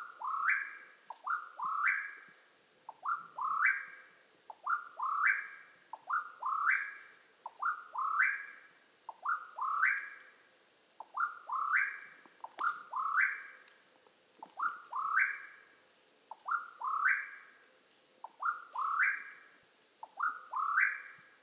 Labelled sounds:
Mexican Whip-poor-will (Antrostomus arizonae)